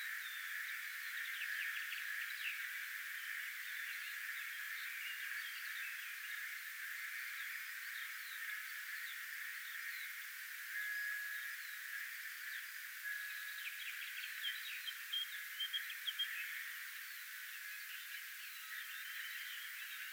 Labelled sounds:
Eurasian Skylark (Alauda arvensis)
- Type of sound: flight call